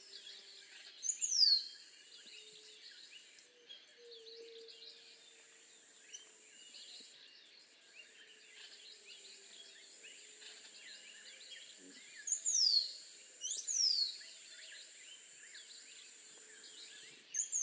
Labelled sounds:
Rose-throated Becard (Pachyramphus aglaiae)
- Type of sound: dawn song